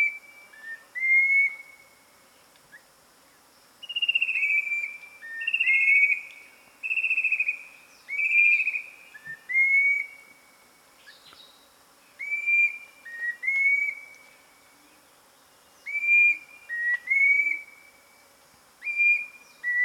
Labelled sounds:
Chestnut-breasted Cuckoo (Cacomantis castaneiventris)
- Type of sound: call